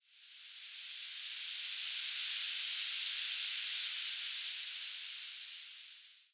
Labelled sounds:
Common Sandpiper (Actitis hypoleucos)
- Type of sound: call, flight call
- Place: Tychy Hetmańska (near Tychy), Tychy, śląskie, Poland
- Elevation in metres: 260
- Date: 2019-07-27 01:37